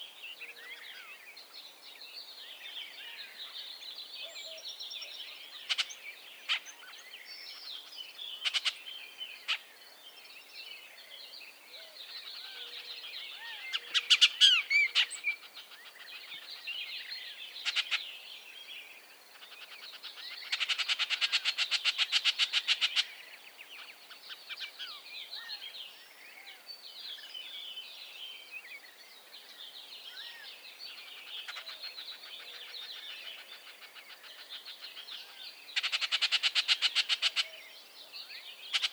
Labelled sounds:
Bullock's Oriole (Icterus bullockii)